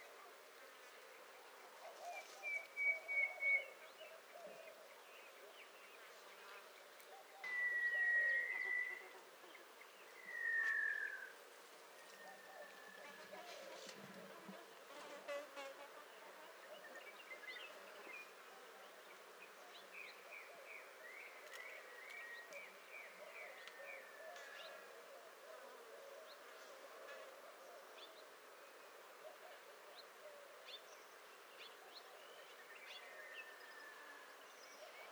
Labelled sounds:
Montezuma Quail (Cyrtonyx montezumae)
- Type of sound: duet